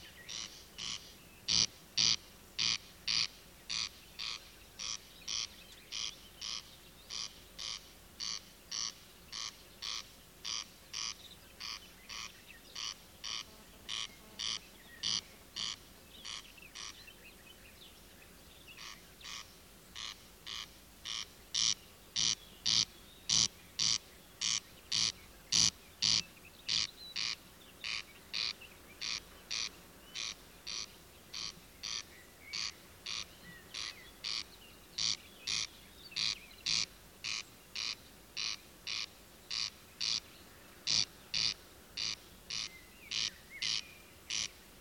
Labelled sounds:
Corn Crake (Crex crex)
- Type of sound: Song